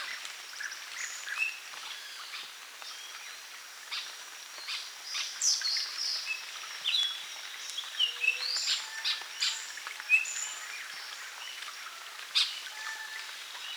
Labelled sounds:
Yellow Oriole (Icterus nigrogularis)
- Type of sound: call, song
- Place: Quebrada Madrigal, Cambao, Cundinamarca, Colombia
- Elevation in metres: 220
- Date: 2022-08-06 06:15
- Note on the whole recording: DCB 852-13